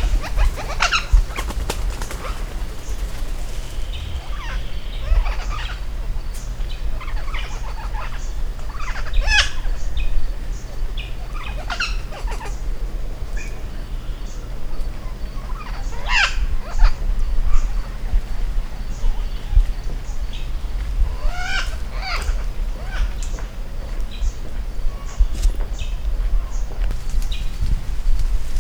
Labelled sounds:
Cuban Amazon (Amazona leucocephala)
- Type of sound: call
- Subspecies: leucocephala
- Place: Playa Larga, Matanzas, Cuba
- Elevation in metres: 10
- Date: 2014-12-04 07:00
- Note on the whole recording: Feeding and preening in large trees surrounding hotel, open area. This records the general murmurings of the flock and some wing sounds